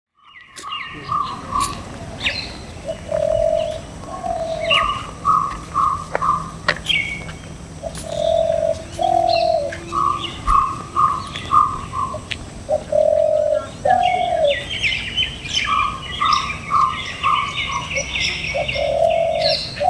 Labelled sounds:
Jungle Owlet (Glaucidium radiatum)
- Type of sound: call
- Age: adult
- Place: Matihar Thana (near Rajshahi), Rajshahi District, Rajshahi Division, Bangladesh
- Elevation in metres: 20
- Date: 2021-10-27 07:15